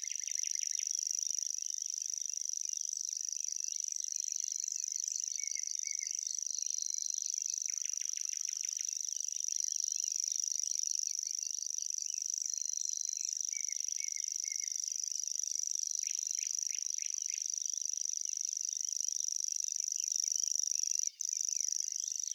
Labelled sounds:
Common Grasshopper Warbler (Locustella naevia)
- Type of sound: song